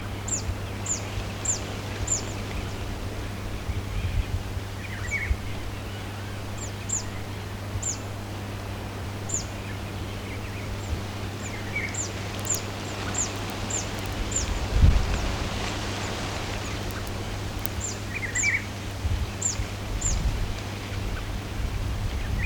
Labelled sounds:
White-bellied Hummingbird (Elliotomyia chionogaster)
- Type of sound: call
- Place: Samaipata (1500 m asl), Bolivia
- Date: 2001-11-11
- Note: series of calls. Habitat: Dry forest, Scrub. Ref: CR02A459